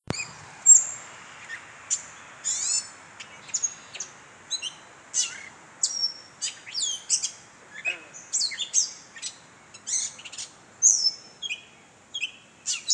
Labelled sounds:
Grey Catbird (Dumetella carolinensis)
- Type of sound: song
- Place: Millbury, Worcester, Massachusetts, United States
- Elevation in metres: 120
- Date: 2013-06-16 05:50
- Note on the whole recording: Sun just started coming up and heard the bird rambling